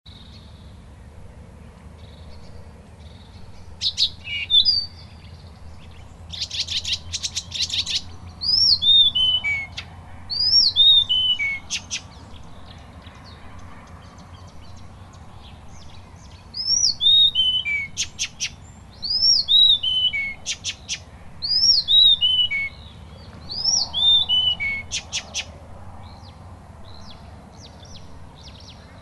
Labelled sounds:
Blyth's Reed Warbler (Acrocephalus dumetorum)
- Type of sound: song
- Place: Vallø Slotspark, Stevns, Denmark
- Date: 2007-07-01 03:00